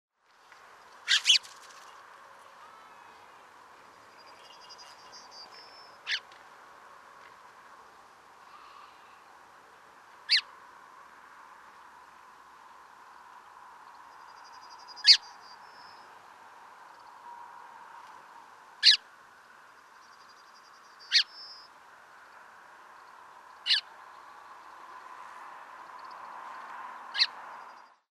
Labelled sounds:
Rock Sparrow (Petronia petronia)